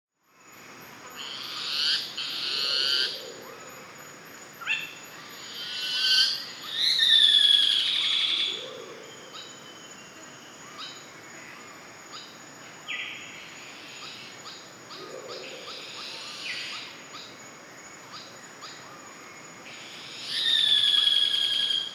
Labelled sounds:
Shining Flycatcher (Myiagra alecto)
- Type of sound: call
- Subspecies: chalybeocephala
- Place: near Marandan Weser, Batanta, Indonesia
- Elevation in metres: 30
- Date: 2019-08-24 08:00